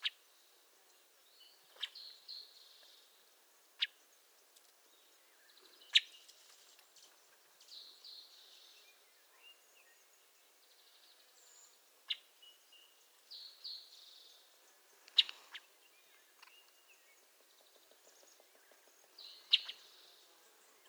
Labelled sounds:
Hepatic Tanager (Piranga hepatica)
- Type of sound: call